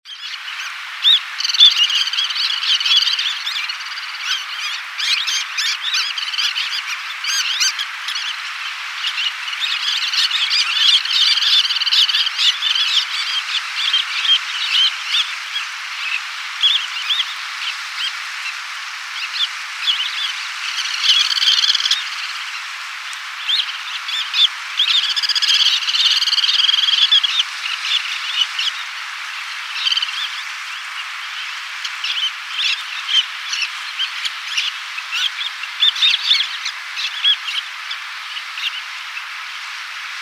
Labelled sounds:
Surfbird (Calidris virgata)
- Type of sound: call
- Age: adult
- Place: Seaside Cove, Clatsop County, Oregon, United States
- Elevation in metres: 0
- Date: 2019-02-25 13:53
- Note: Mixed flock with black turnstones and one rock sandpiper